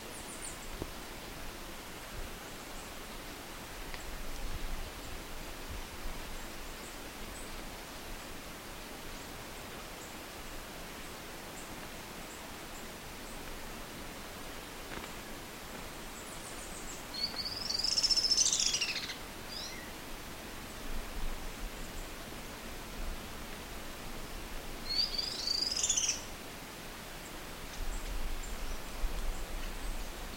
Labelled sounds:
White-banded Tyrannulet (Mecocerculus stictopterus)
- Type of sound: song